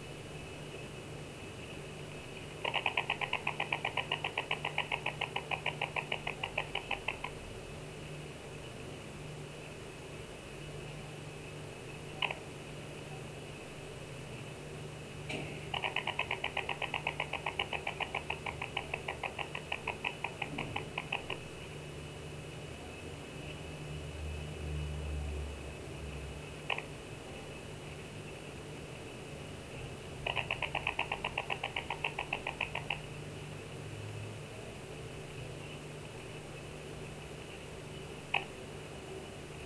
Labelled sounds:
Poecilimon martinae
- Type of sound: calling song